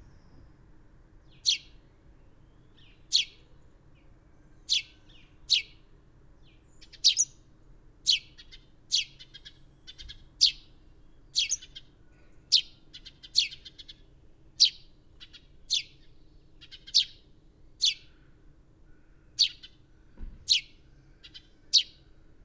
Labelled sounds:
Eurasian Tree Sparrow (Passer montanus)
- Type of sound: call